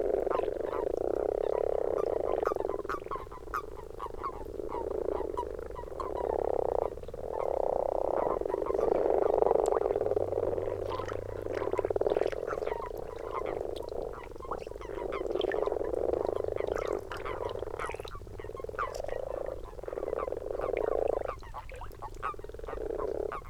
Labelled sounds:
Common Frog (Rana temporaria)
- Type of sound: advertisement call